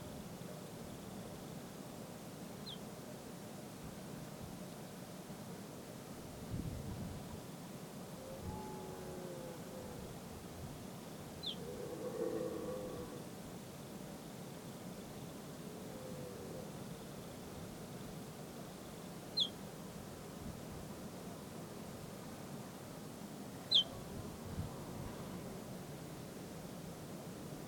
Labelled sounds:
Ortolan Bunting (Emberiza hortulana)
- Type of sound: nocturnal flight call
- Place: Arrondissement de Prades (near Saint-Pierre-dels-Forçats), Pyrénées-Orientales, Occitanie, France
- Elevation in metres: 1600
- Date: 2021-08-28 02:00
- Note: With a deer roaring in the background